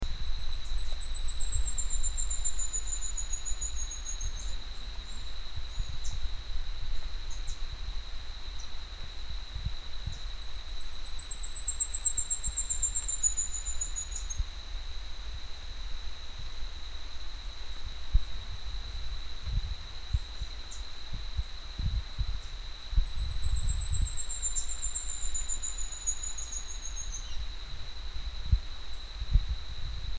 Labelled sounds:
Indigo Flowerpiercer (Diglossa indigotica)
- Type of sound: song
- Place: Near El Cairo, Choco, Colombia
- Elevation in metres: 1500
- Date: 2008-02-15 14:25
- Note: Different bird than XC...What an absolute stunner! Very vocal, but most of the rec. screwed by a Banaquit in the same bush, loudly vocalising! Not uncommon here, apparently in contrast to Ecuador